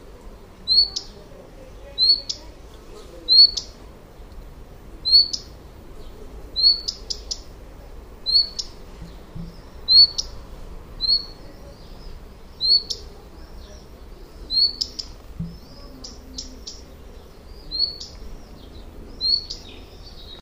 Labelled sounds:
Common Redstart (Phoenicurus phoenicurus)
- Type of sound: alarm call